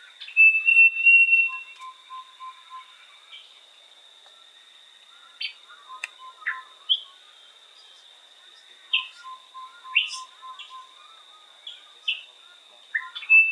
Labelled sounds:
Scaly-breasted Illadopsis (Illadopsis albipectus)